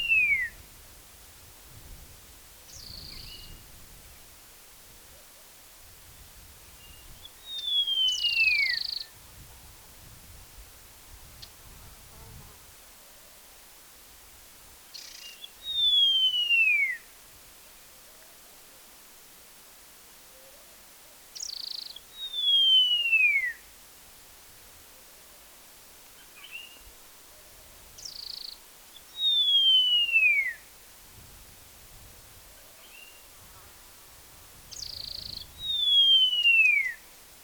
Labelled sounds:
Karoo Long-billed Lark (Certhilauda subcoronata)
- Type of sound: song